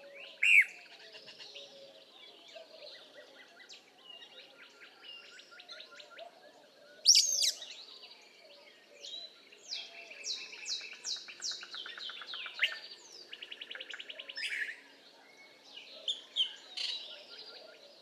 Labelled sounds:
Yellow-billed Cuckoo (Coccyzus americanus)
- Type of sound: call